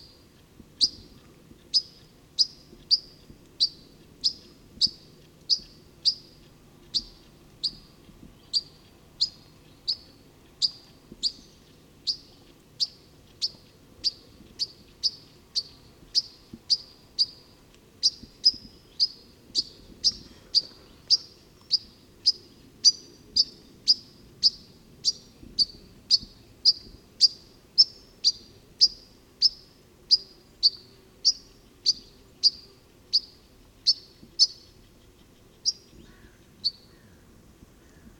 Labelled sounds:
European Pied Flycatcher (Ficedula hypoleuca)
- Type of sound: call